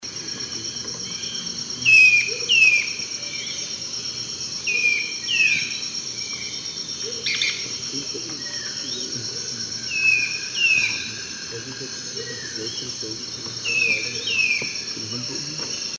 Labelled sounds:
Eastern Woodhaunter (Automolus subulatus)
- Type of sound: call
- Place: Orellana: 'Maxus' road km 37 (27 km SSE Pompeya), Ecuador
- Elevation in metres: 250
- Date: 1994-07-01 15:30